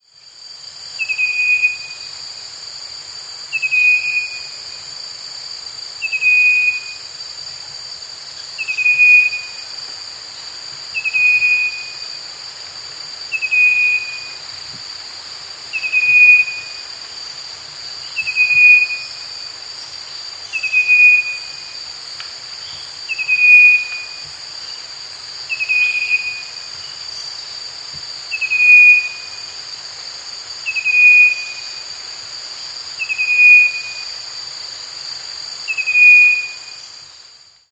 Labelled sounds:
Striped Wren-Babbler (Kenopia striata)
- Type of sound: song
- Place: Mersing (near Endau), Johor, Malaysia
- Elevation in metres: 10
- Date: 2019-08-31 11:00